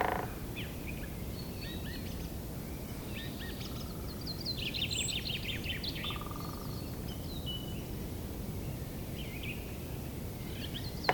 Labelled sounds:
Great Spotted Woodpecker (Dendrocopos major)
- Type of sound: drumming